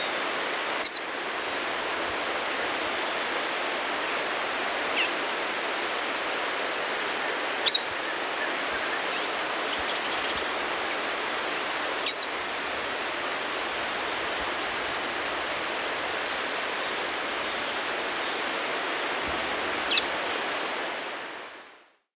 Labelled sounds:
Variable Seedeater (Sporophila corvina)
- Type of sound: calls
- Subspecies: ophthalmica
- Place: Guayas: road to Guayaquil from Catamayo, Ecuador
- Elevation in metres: 540